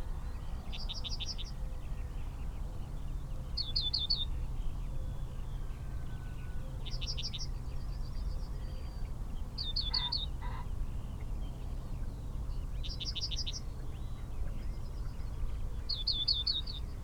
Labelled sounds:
Yellowhammer (Emberiza citrinella)